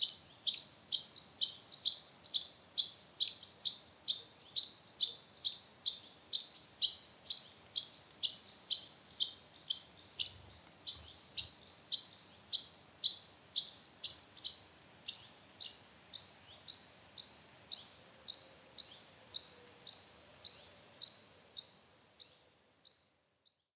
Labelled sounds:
European Pied Flycatcher (Ficedula hypoleuca)
- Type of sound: alarm call